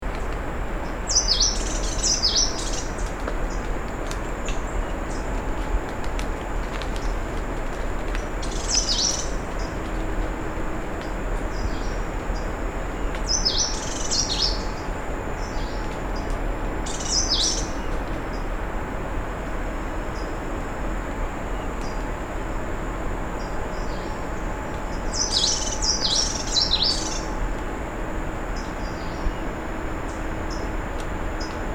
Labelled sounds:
Lesser Greenlet (Pachysylvia decurtata)
- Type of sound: alarm call
- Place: Am Mexico Parque Yaguarundi
- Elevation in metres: 30
- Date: 2012-01-08 9:00